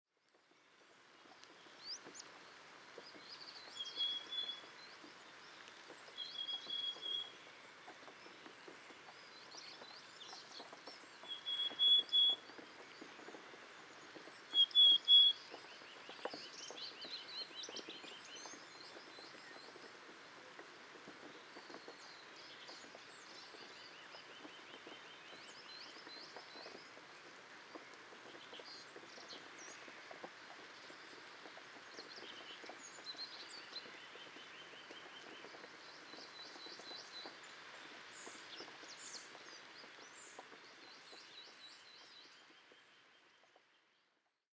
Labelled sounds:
Caspian Tit (Poecile hyrcanus)
- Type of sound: call, song
- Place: Roodbarak, Iran
- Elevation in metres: 1400
- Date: 2017-04-15 10:55